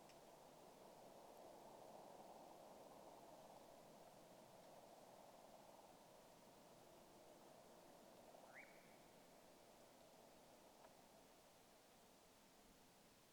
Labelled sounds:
European Nightjar (Caprimulgus europaeus)